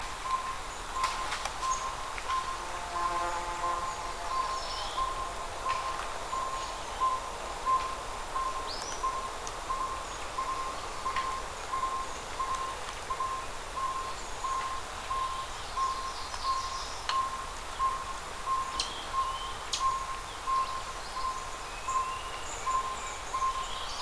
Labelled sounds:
Mountain Pygmy Owl (Glaucidium gnoma)
- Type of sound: song
- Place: Barranca Rancho Liebre, Sinaloa, Mexico
- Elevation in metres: 1900
- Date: 2002-04-03 07:00
- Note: ID certainty 70%. (Archiv. tape 145 side B track 25 seq. A)